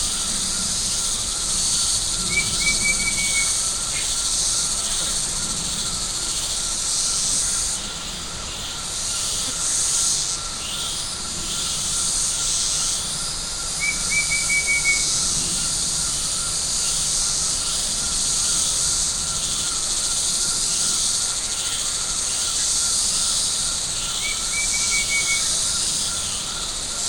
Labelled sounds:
Rufous-capped Babbler (Cyanoderma ruficeps)
- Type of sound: song
- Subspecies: davidi
- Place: Jiuliushan NR, Jiangxi, China
- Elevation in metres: 400
- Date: 2017-05-02 16:30